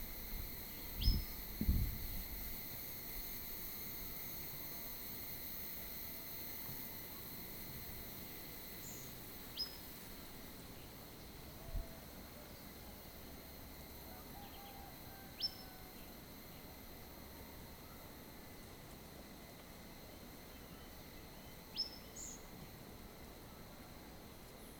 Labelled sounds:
Cardinal Myzomela (Myzomela cardinalis)
- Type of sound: call
- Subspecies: cardinalis
- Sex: male
- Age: adult
- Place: Imapul, Vanuatu
- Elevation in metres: 240
- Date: 2021-01-06 17:54